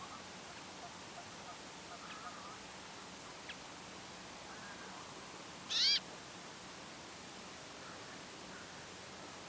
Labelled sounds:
Brambling (Fringilla montifringilla)
- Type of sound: flight call
- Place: Essen, Antwerpen, Vlaanderen, Belgium
- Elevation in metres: 30
- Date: 2018-10-05 00:00